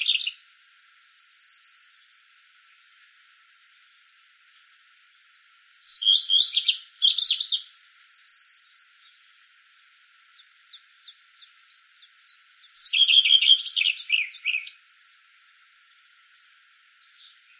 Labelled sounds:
Common Redstart (Phoenicurus phoenicurus)